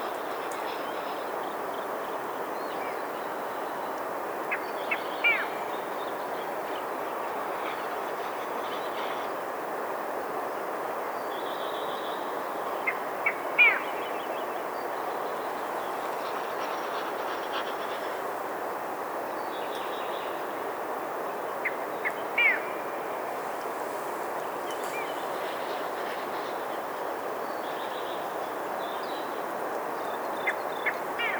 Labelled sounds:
Solitary Snipe (Gallinago solitaria)
- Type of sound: flight call